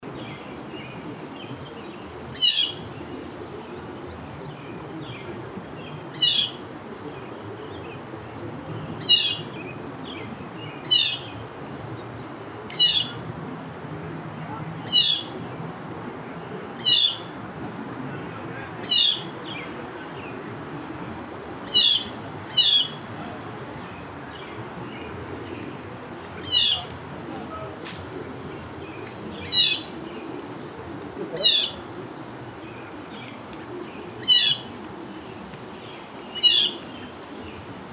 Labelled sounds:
Blue Jay (Cyanocitta cristata)
- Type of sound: call
- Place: Central Park, Manhattan, New York City, United States
- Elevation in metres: 20
- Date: 2014-08-01 06:00
- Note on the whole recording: habitat: city park